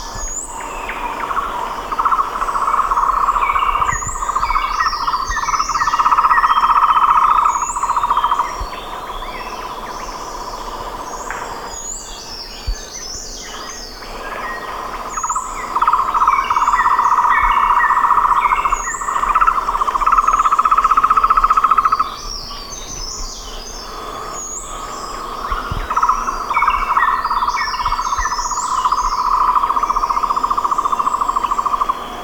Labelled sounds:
Flame-fronted Barbet (Psilopogon armillaris)
- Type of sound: song
- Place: Bedugul, Bali, Indonesia
- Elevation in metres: 1100
- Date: 1997-08-04